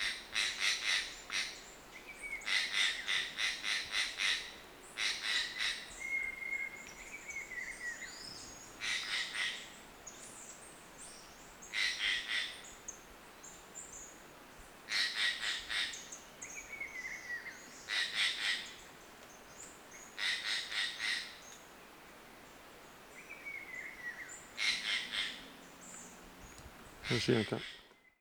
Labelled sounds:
Inca Jay (Cyanocorax yncas)
- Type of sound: call